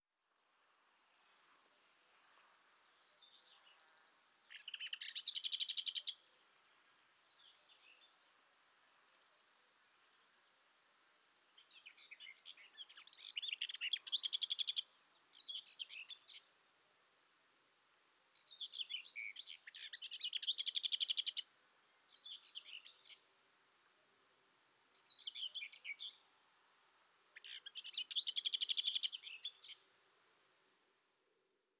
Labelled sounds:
Lesser Whitethroat (Curruca curruca)
- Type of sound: song
- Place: Arrondissement de Grasse (near Caussols), Alpes-Maritimes, Provence-Alpes-Côte d'Azur, France
- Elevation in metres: 1300
- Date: 2023-05-26 07:30